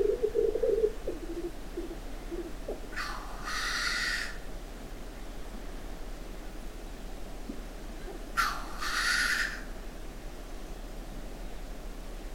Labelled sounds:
Black Grouse (Lyrurus tetrix)